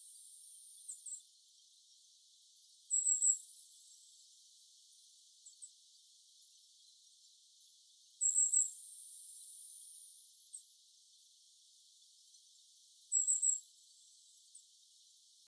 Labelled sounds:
Golden-crowned Kinglet (Regulus satrapa)
- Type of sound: song